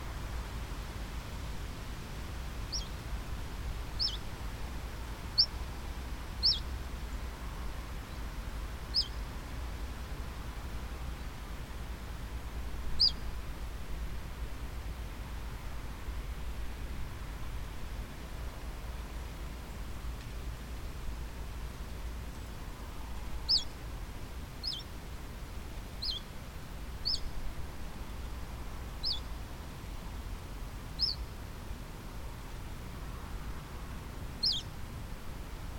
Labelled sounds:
Common Chiffchaff (Phylloscopus collybita)
- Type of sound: call
- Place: Busör, Halland County, Sweden
- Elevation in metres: 20
- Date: 2019-10-04 10:00